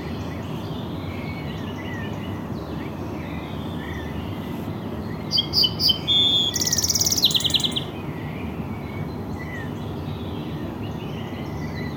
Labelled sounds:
Song Sparrow (Melospiza melodia)
- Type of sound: song